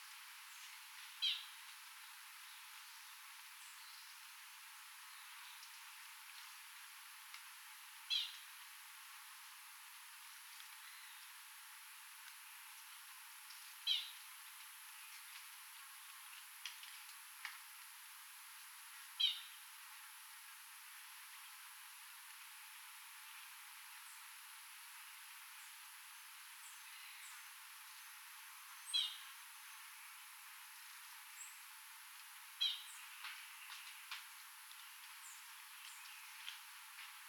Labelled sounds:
Kinglet Manakin (Machaeropterus regulus)
- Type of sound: call